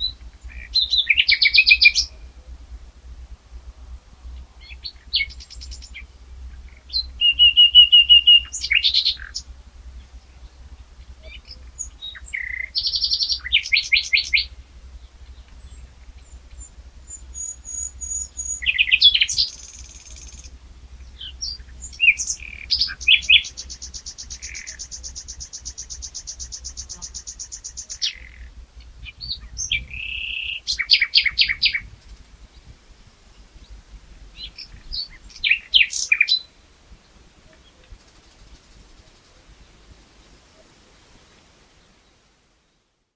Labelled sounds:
Common Nightingale (Luscinia megarhynchos)
- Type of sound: song